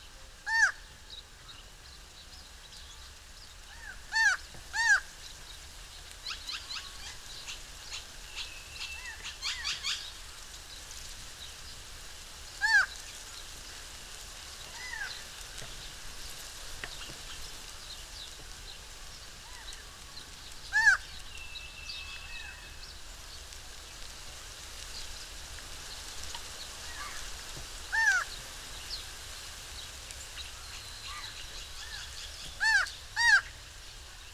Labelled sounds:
Sinaloa Crow (Corvus sinaloae)
- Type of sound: call